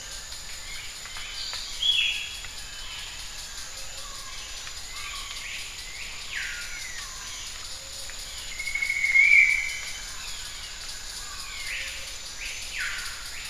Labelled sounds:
Lawrence's Thrush (Turdus lawrencii)
- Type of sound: song
- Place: Rio Cristalino Jungle Lodge, Mato Grosso, Brazil
- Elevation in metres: 200
- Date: 2005-07-21 10:30
- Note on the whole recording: ID certainty 100%. (Archiv. tape 372 side A track 41 seq. A)